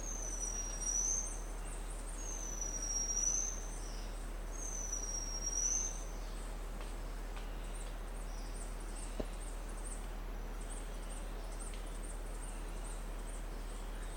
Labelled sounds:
Andean Laniisoma (Laniisoma buckleyi)